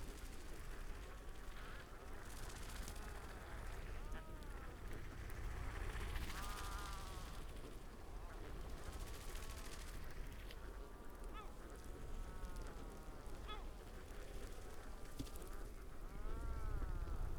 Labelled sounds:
Atlantic Puffin (Fratercula arctica)
- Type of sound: call